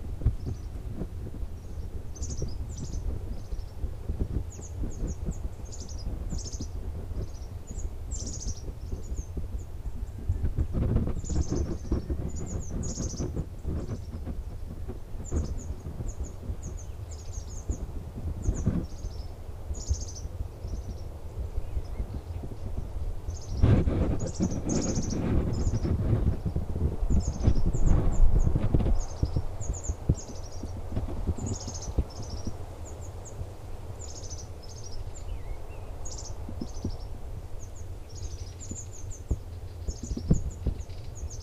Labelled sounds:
European Serin (Serinus serinus)
- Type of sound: call